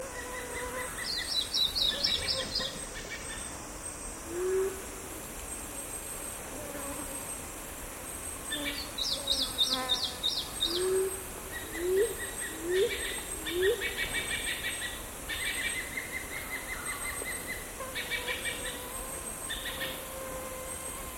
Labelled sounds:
Yellow-bellied Longbill (Toxorhamphus novaeguineae)
- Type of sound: song
- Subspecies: novaeguineae
- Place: Tangguh, West Papua, Indonesia
- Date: 2002-03-23 15:15